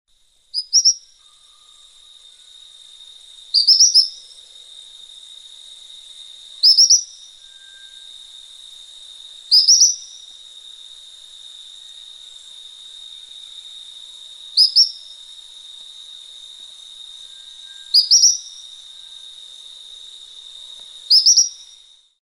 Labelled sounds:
Tropical Kingbird (Tyrannus melancholicus)
- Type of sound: song
- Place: Camturama area, Amazonas, Venezuela
- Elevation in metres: 50
- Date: 1997-03-28 18:00
- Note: ID certainty 95%. (Archiv. tape 58 side B track 18 seq. A)